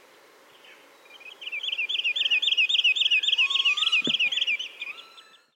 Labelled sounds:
Wood Sandpiper (Tringa glareola)
- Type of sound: song
- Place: Kvelia, Lierne, Trøndelag, Norway
- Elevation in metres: 320
- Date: 2020-06-21 23:30